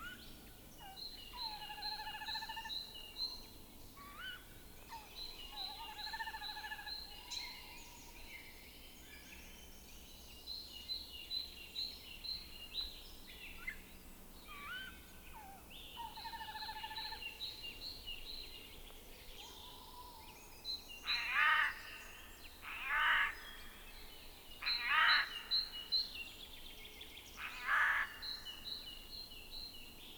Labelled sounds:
Eurasian Jay (Garrulus glandarius)